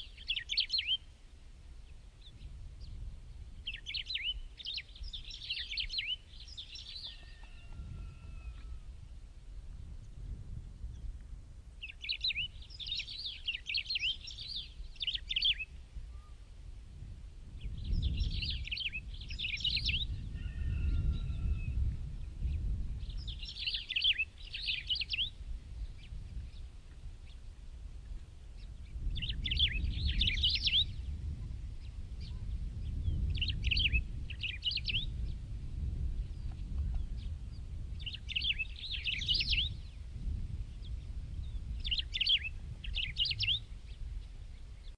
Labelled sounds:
Black-throated Saltator (Saltatricula atricollis)
- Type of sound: song